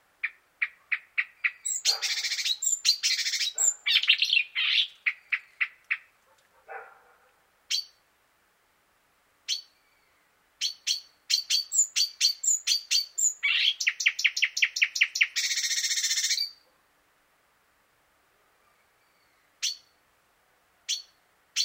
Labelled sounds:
Marsh Warbler (Acrocephalus palustris)
- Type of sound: song